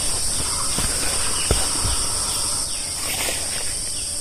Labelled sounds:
Flame-fronted Barbet (Psilopogon armillaris)
- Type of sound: song
- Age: adult
- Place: Gunung Ciremai National Park, Kuningan Regency, West Java, Indonesia
- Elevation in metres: 1600
- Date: 2022-05-04 09:30
- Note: at the boundary of primary forest and secondary forest